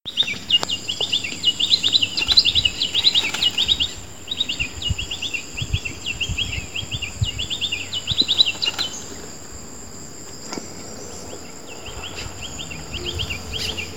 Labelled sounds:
Chiriqui Yellowthroat (Geothlypis chiriquensis)
- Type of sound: song
- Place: Puntarenas Province, Costa Rica
- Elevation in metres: 1200
- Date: 2017-07-10 09:30